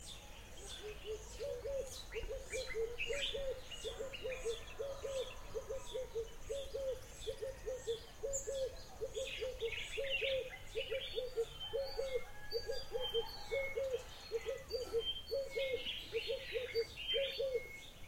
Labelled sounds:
Red-eyed Dove (Streptopelia semitorquata)
- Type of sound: song
- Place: Grand-Lahou, Lagunes, Ivory Coast
- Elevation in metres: 20
- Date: 2015-10-02 07:00